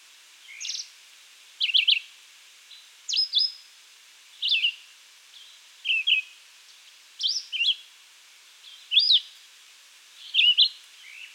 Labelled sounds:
Red-eyed Vireo (Vireo olivaceus)
- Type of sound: song